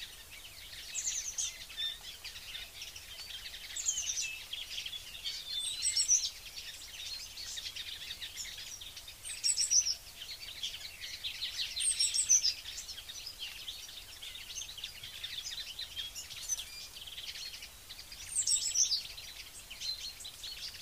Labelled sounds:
Common Linnet (Linaria cannabina)